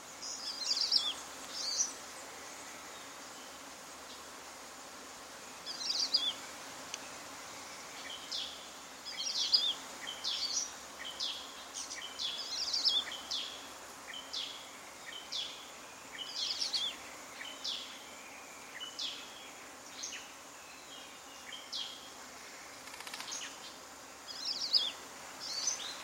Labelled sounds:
Streaky Seedeater (Crithagra striolata)
- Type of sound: call
- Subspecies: striolata
- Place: UNEP Nature Trail In Gigiri UN Complex, Nairobi, Kenya
- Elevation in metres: 1700
- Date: 2014-11-06 15:00